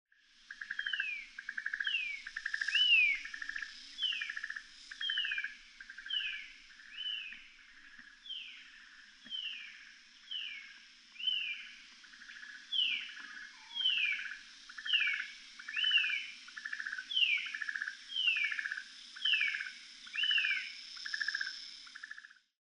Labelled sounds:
Blue Cuckooshrike (Cyanograucalus azureus)
- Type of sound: call
- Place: Nyamibe Forest (Bonkro), Ghana
- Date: 2022-03-20 17:00